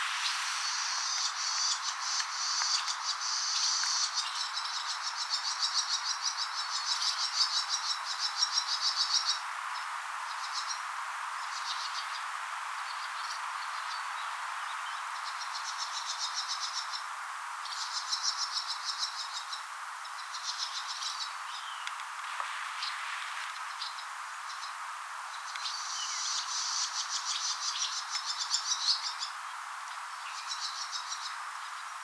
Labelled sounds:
Barn Swallow (Hirundo rustica)
- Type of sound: call